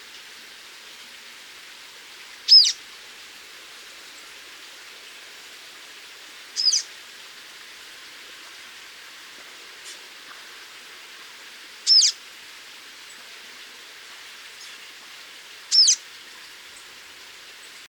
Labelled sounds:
Rufous-tailed Antbird (Drymophila genei)
- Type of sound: call